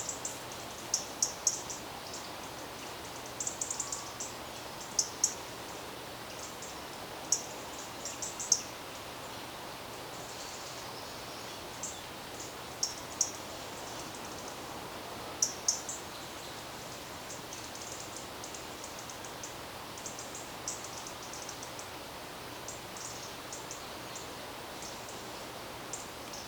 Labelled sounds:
European Robin (Erithacus rubecula)
- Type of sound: call
- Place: Vila Nova de Cacela (near Tavira), Vila Real de Santo António, Faro, Portugal
- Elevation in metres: 0
- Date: 2019-02-04 17:24